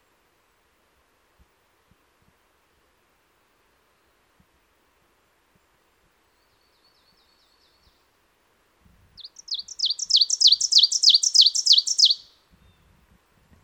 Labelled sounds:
Ovenbird (Seiurus aurocapilla)
- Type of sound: song